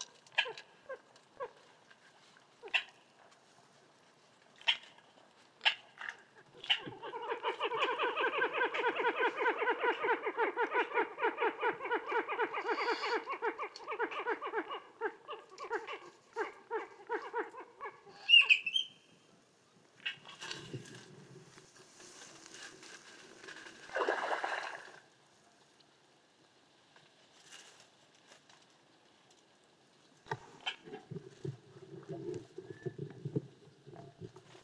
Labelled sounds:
Pied-billed Grebe (Podilymbus podiceps)